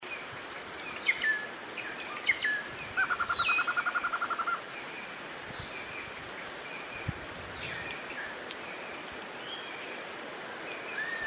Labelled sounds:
Collared Antshrike (Thamnophilus bernardi)
- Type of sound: song
- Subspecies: bernardi
- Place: Carretera Limón - La Victoria, Macará, Loja, Ecuador
- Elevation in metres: 600
- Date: 2011-11-18 11:30